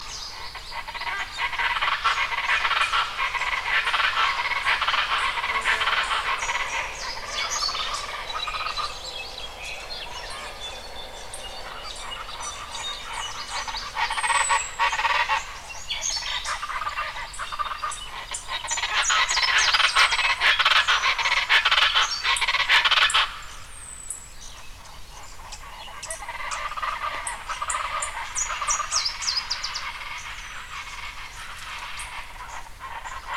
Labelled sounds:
West Mexican Chachalaca (Ortalis poliocephala)
- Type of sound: dawn chorus
- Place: El Jacal de San Antonio area, Colima, Mexico
- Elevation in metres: 1000
- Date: 2002-03-27 06:00
- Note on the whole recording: ID certainty 100%. (Archiv. tape 142 side B track 4 seq. A)